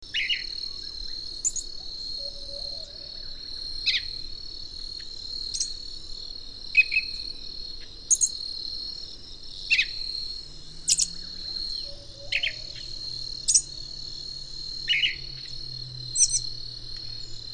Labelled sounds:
Black-hooded Thrush (Turdus olivater)
- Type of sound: song
- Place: Barinitas, Bolivar, Barinas, Venezuela
- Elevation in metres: 1400
- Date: 2009-02-21 17:30